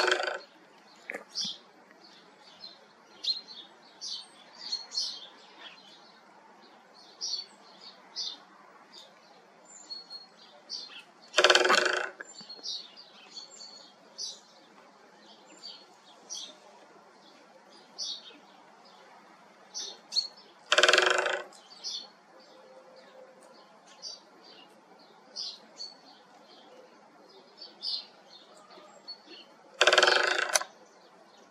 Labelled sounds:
Great Spotted Woodpecker (Dendrocopos major)
- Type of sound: drumming